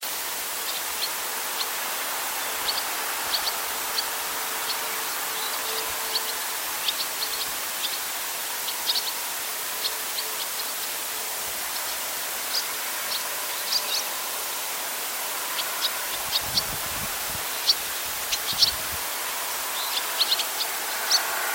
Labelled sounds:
Barn Swallow (Hirundo rustica)
- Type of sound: alarm call, flight call
- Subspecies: erythrogaster
- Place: Parker River National Wildlife Refuge, Plum Island, Essex County, Massachusetts, United States
- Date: 2015-08-15 16:45
- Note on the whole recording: At least 25 looking for insects. A Western Osprey is also heard diving for a fish